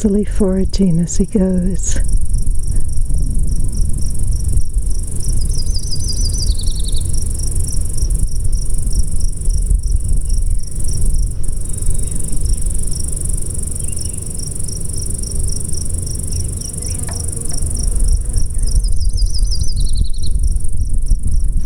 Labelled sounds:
Myrtle Warbler (Setophaga coronata)
- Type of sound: song